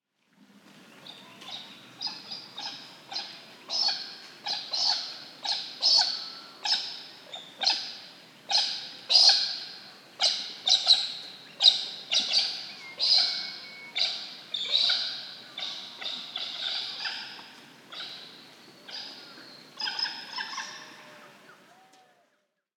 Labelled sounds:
Galah (Eolophus roseicapilla)
- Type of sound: flight call
- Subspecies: roseicapilla
- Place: Tomingley Rd, Dryandra Woodland, Western Australia, Australia
- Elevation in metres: 340
- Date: 2017-07-31 08:00